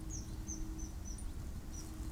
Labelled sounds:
Common Kingfisher (Alcedo atthis)
- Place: Arroyo Chozas, Embalse de Santillana (near Manzanares el Real), Madrid, Comunidad de Madrid, Spain
- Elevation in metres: 900
- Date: 2022-10-24 10:30